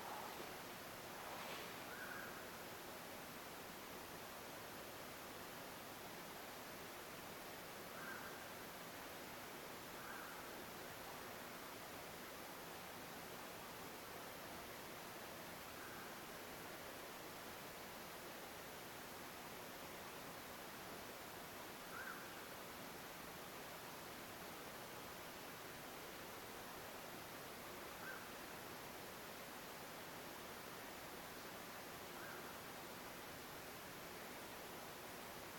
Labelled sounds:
Black-crowned Night Heron (Nycticorax nycticorax)
- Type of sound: nocturnal flight call